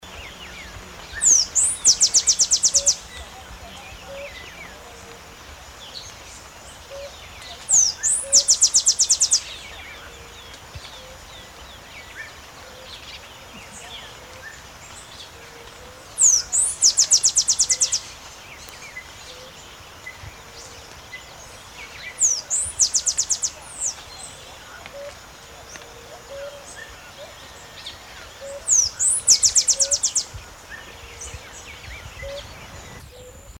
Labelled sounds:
Black-capped Sparrow (Arremon abeillei)
- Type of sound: song
- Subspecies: abeillei
- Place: Manabí: Río Ayampe, Ecuador
- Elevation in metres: 50
- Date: 2013-03-14 06:20
- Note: Singing near ground in roadside shrubbery in fairly humid part of dry forest